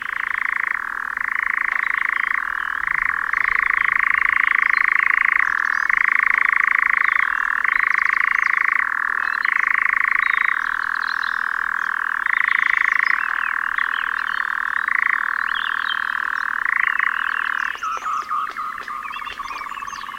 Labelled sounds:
European Nightjar (Caprimulgus europaeus)
- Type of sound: song
- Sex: male
- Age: adult
- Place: Sundsvall, Västernorrlands län, Sweden
- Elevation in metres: 50
- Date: 2020-06-04 00:48